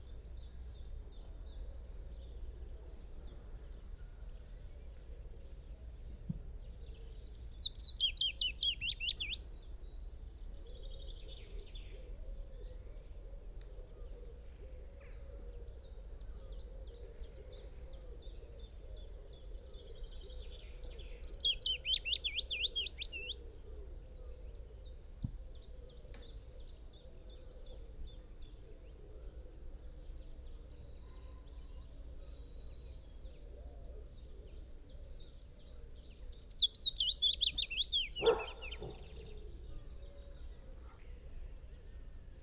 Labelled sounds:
Willow Warbler (Phylloscopus trochilus)
- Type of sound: song